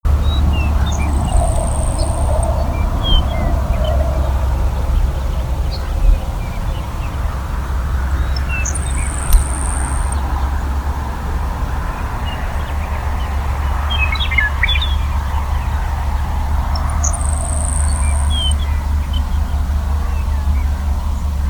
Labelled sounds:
Grasshopper Sparrow (Ammodramus savannarum)
- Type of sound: song
- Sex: male
- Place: Hwy. 89 at milepost 282, Peeples Valley, Yavapai County, Arizona, United States
- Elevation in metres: 1400
- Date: 2017-08-07 05:30
- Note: Recorded with iPhone SE, amplification used in Audacity. Several singing males around and one juvenile later photographed. This is a previously unknown breeding location for the species in the state. Other Yavapai County records were assigned to the subspecies, perpallidus. Same birds as XC383452, XC383453, and XC383454